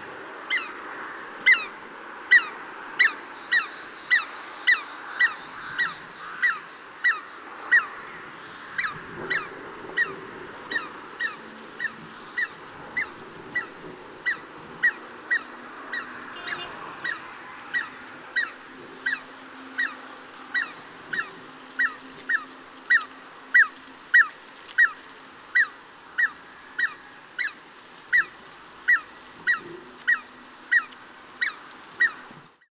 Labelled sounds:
Hemprich's Hornbill (Lophoceros hemprichii)
- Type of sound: call